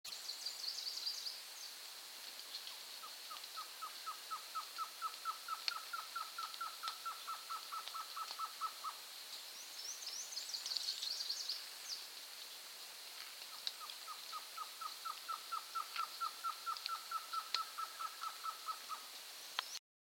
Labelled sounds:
Surucua Trogon (Trogon surrucura)
- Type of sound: song
- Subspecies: aurantius
- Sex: male
- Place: Ibicoara, Bahia, Brazil
- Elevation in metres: 1000
- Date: 2013-11-28 10:00